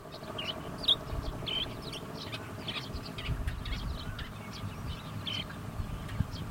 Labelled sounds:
Long-toed Stint (Calidris subminuta)
- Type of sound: call
- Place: Kin, Okinawa Prefecture, Japan
- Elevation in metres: 10
- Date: 2014-08-23 09:00